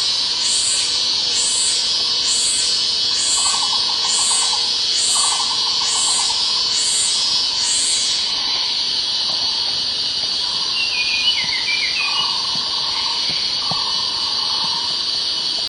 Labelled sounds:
Chinese Barbet (Psilopogon faber)
- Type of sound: song